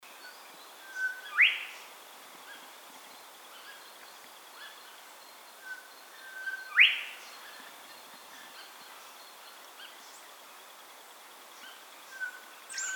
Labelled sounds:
Sulphur-vented Whistler (Pachycephala sulfuriventer)
- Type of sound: song
- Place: Wolo, Kolaka Regency, South East Sulawesi, Indonesia
- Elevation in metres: 1950
- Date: 2018-09-20 07:48